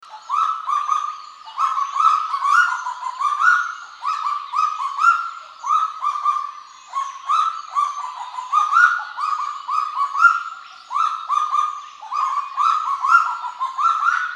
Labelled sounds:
Kagu (Rhynochetos jubatus)
- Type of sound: song
- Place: Parc les Grandes Fougeres, France
- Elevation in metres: 440
- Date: 2015-12-25 04:40
- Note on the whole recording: natural vocalization; song from several birds in the pre-dawn, from a densely wooded valley